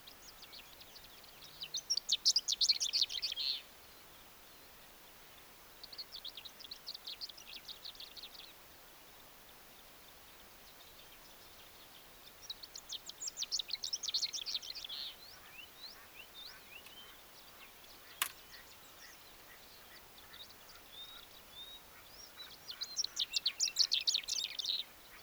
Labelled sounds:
Fawn-colored Lark (Calendulauda africanoides)
- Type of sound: call